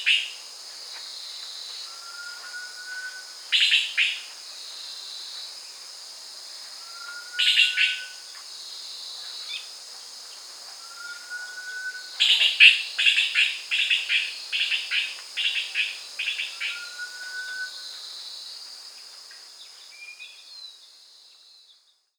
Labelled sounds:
Red-billed Blue Magpie (Urocissa erythroryncha)
- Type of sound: call